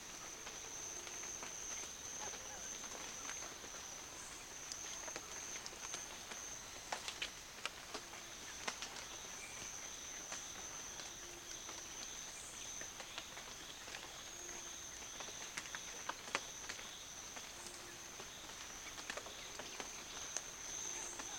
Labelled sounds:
Salvin's Curassow (Mitu salvini)
- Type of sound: call